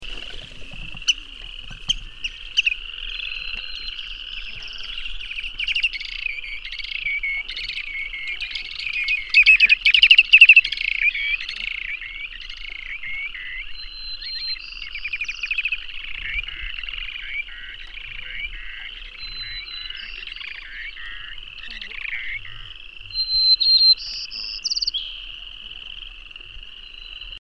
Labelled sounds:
Short-billed Dowitcher (Limnodromus griseus)
- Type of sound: song
- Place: Churchill, MB, Canada
- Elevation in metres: 5
- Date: 2010-06-14 21:51
- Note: 2 adults on breeding grounds